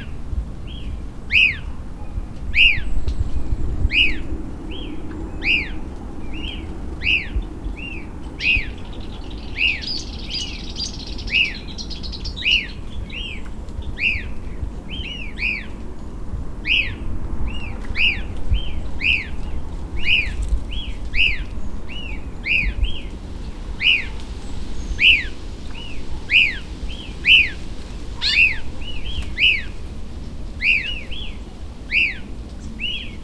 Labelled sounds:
White-crested Elaenia (Elaenia albiceps)
- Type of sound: song